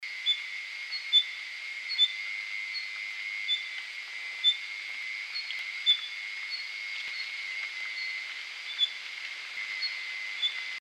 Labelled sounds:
Little Pied Flycatcher (Ficedula westermanni)
- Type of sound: call
- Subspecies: westermanni
- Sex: male
- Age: adult
- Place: New Bataan, Compostela Valley, Davao Region, Philippines
- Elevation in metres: 1200
- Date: 2020-02-10 15:16